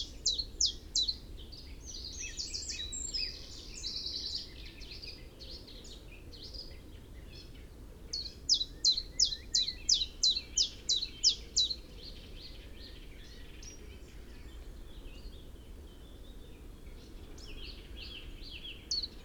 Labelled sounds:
Common Chiffchaff (Phylloscopus collybita)
- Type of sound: song